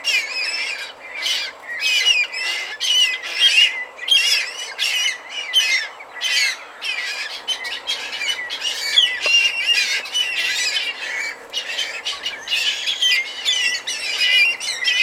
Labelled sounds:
Western Cattle Egret (Bubulcus ibis)
- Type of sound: begging call